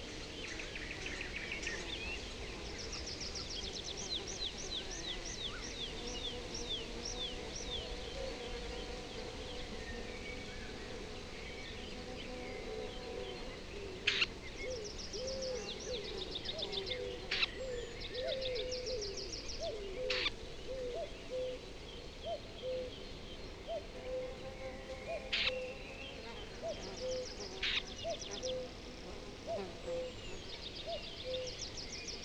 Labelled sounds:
Red-backed Shrike (Lanius collurio)
- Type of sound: song